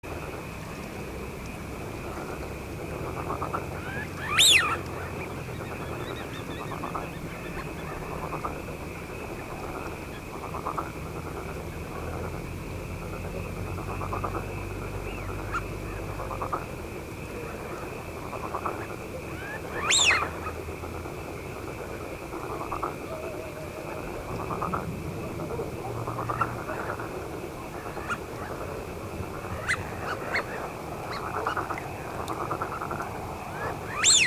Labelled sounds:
Eurasian Wigeon (Mareca penelope)
- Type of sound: call
- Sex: female, male
- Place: Sibirtsevo, Chernigovskiy rayon, Primorskiy kray, Russian Federation
- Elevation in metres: 70
- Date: 2015-05-04 21:30